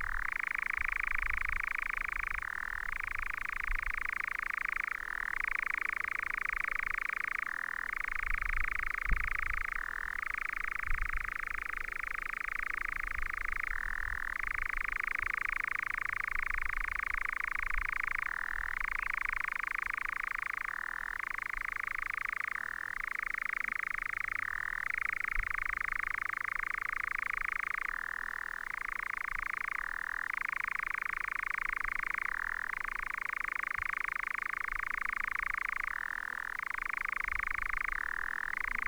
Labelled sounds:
European Nightjar (Caprimulgus europaeus)
- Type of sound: song